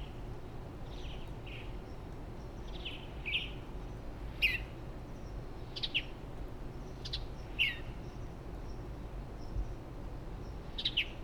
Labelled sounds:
Western Bluebird (Sialia mexicana)
- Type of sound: song